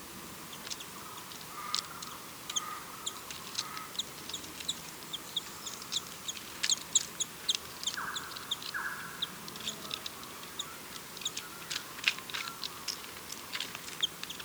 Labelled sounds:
Strong-billed Honeyeater (Melithreptus validirostris)
- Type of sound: call